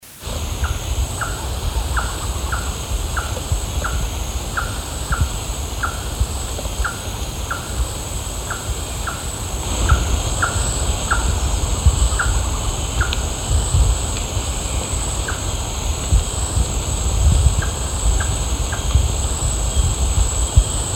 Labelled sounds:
White-tailed Trogon (Trogon chionurus)
- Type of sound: call
- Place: Esmeraldas: Humedal de Yalare, Ecuador
- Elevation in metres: 35
- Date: 1999-11-06